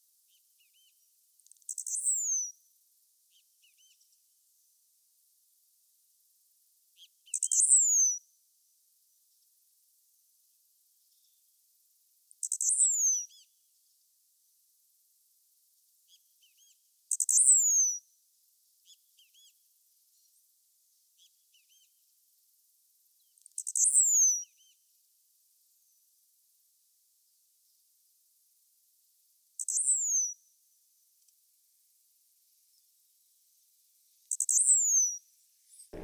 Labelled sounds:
Blue-black Grassquit (Volatinia jacarina)
- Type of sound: song
- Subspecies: splendens
- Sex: male
- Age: adult
- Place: Tres de Mayo, Emiliano Zapata, Morelos, Mexico
- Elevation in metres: 1500
- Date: 2020-08-23 07:30